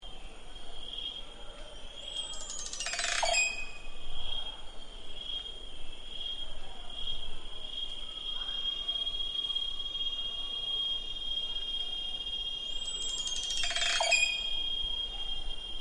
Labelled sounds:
Olive Oropendola (Psarocolius bifasciatus)
- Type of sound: song
- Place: Cristalino Jungle Lodge, MT, Brazil
- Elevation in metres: 260
- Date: 2011-09-12 11:12
- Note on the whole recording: Extended cut of same individual in same general area as XC128984. Terra firme forest near the lodge grounds